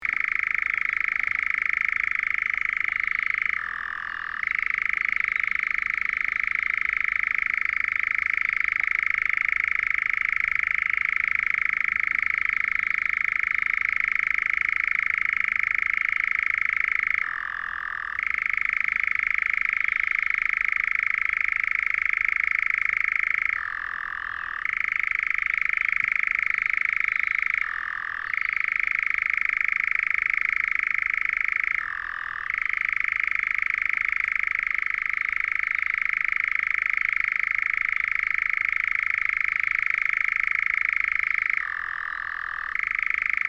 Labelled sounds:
European Nightjar (Caprimulgus europaeus)
- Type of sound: song
- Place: Storskogen, Trögden, Uppland, Sweden
- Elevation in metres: 30
- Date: 2023-06-16 01:51